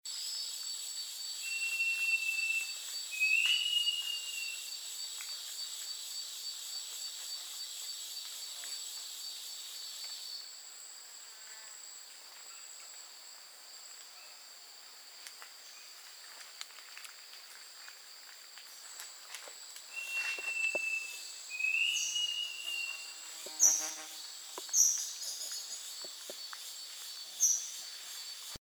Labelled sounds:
Brown-winged Schiffornis (Schiffornis turdina)
- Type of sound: song
- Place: RPPN Estação Veracel, Porto Seguro, Bahia, Brazil
- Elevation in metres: 90
- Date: 2013-01-29 09:00
- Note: Agitated song in response to playback from a bird about 4-5m up in understory of short-stature white sand forest. This vocalization is not 'normal' song. Bird crossed road several times in response to playback. Space between the two vocalizations shortened